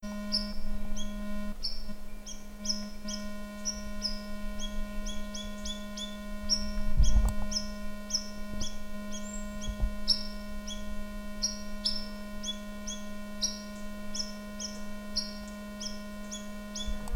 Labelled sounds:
Javan Bulbul (Ixos virescens)
- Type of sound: song
- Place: Gunung Ijen, Indonesia
- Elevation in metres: 1800
- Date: 2016-11-03 12:00